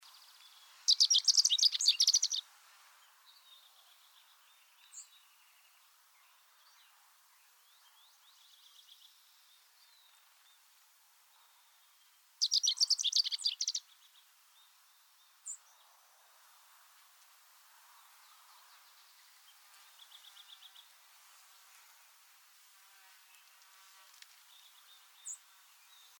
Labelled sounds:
Rufous-crowned Sparrow (Aimophila ruficeps)
- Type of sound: call, song
- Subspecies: canescens
- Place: Old Mission Dam, San Diego River, San Diego County, United States
- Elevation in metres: 200
- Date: 1997-04-20
- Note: There are two songs, and three seep calls, which you may need to amplify if you want to hear them!